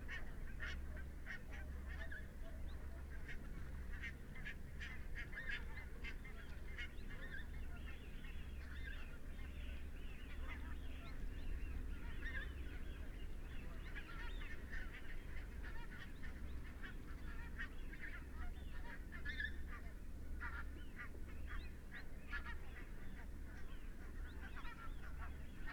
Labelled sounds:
Barnacle Goose (Branta leucopsis)